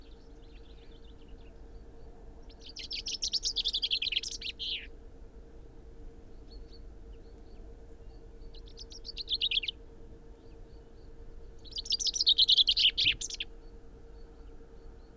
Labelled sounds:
Common Chaffinch (Fringilla coelebs)
- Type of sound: call, song
- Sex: male
- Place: Ryedale District (near Helperthorpe), North Yorkshire, England, United Kingdom
- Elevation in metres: 80
- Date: 2014-03-01 08:28